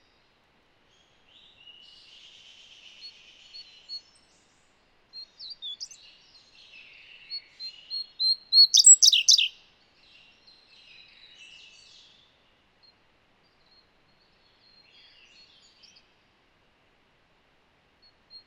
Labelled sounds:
Indian Blue Robin (Larvivora brunnea)
- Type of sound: song